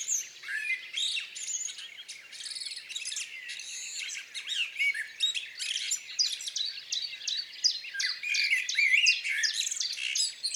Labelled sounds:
Common Blackbird (Turdus merula)
- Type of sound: song